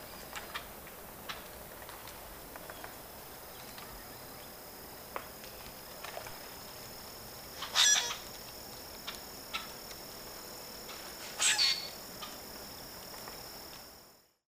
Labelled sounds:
Common Grackle (Quiscalus quiscula)
- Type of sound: call